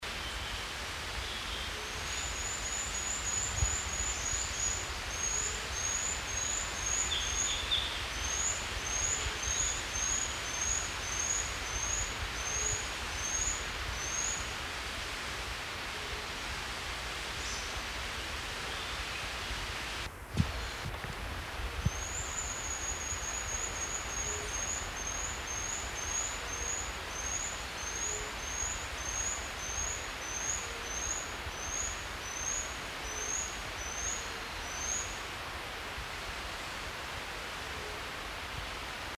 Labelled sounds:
Moustached Puffbird (Malacoptila mystacalis)
- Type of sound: song
- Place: Magdalena: San Lorenzo ridge, Sierra Nevada de Santa Marta, Colombia
- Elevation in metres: 1650
- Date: 2007-02-15 08:45